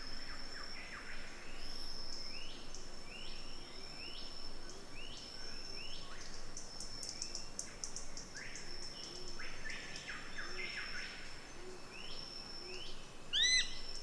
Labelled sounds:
Variable Goshawk (Accipiter hiogaster)
- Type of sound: call